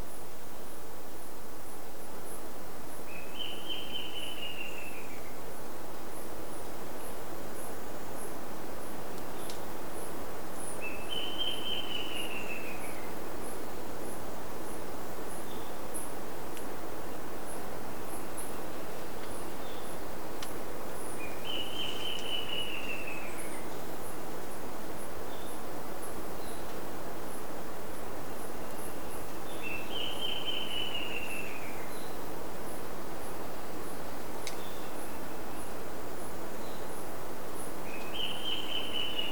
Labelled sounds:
Parker's Antbird (Cercomacroides parkeri)
- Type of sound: song